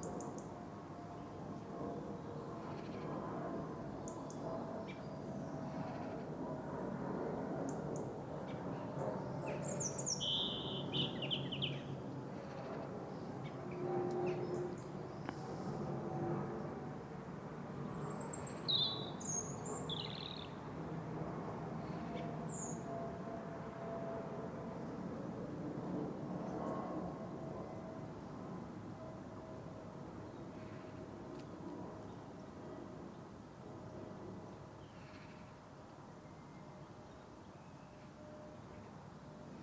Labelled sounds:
Song Thrush (Turdus philomelos)